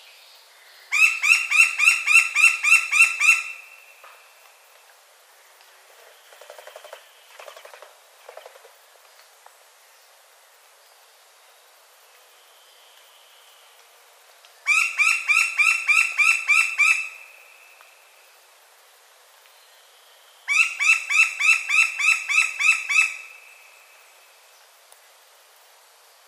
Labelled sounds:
Helmeted Woodpecker (Celeus galeatus)
- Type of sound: call
- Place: Intervales State Park. Carmo road, Brazil
- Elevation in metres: 900
- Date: 2016-09-12 10:30